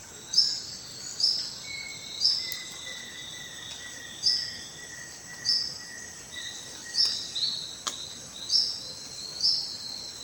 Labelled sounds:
Black-capped Pygmy Tyrant (Myiornis atricapillus)
- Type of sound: song
- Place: Pipeline Road, Soberania National Park, Panama
- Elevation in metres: 70
- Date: 2020-07-11 08:56
- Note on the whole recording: The song at 0:17, and others like it later in this recording, are not sung by birds---they are sung by Striped Rocket Frogs (Allobates talamancae)